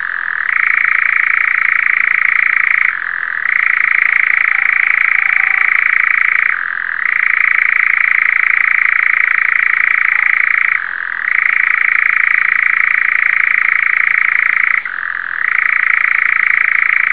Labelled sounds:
European Nightjar (Caprimulgus europaeus)
- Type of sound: song